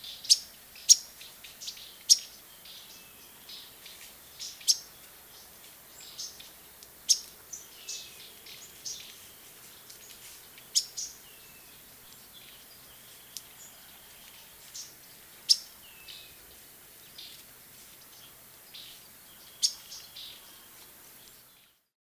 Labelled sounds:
Audubon's Warbler (Setophaga auduboni)
- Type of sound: call